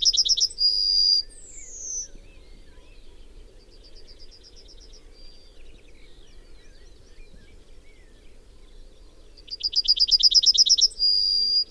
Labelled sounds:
Yellowhammer (Emberiza citrinella)
- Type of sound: song